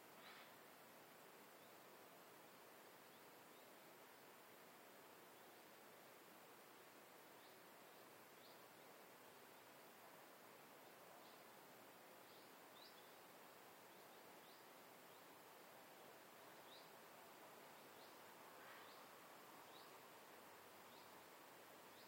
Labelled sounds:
Common Chiffchaff (Phylloscopus collybita)
- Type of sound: call